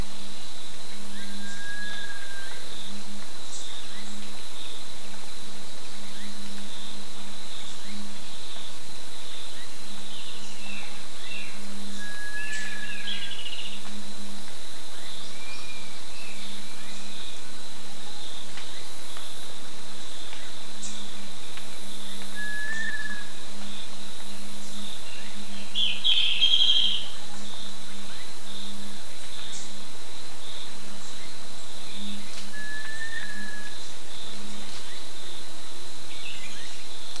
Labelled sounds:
Little Tinamou (Crypturellus soui)
- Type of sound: song
- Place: Parque Regional Barbas-Bremen, Filandia, Quindio. Sector Bremen-La Popa, Colombia
- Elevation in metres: 1800
- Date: 2008-02-08 06:15
- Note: OHM23B 2350